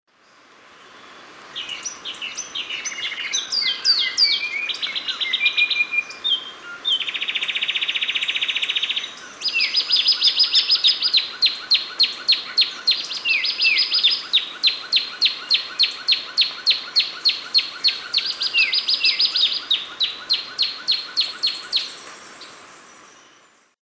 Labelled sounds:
Sepia-brown Wren (Cinnycerthia olivascens)
- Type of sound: duet
- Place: Esmeraldas: Río Negro Chico, S of Alto Tambo, Ecuador
- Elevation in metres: 1100